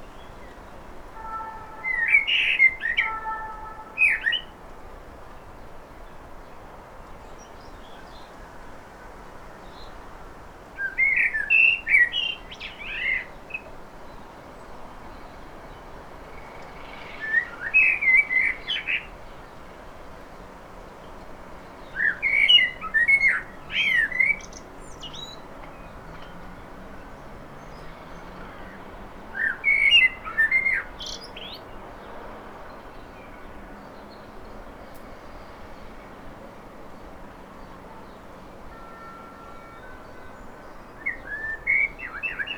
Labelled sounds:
Common Blackbird (Turdus merula)
- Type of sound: song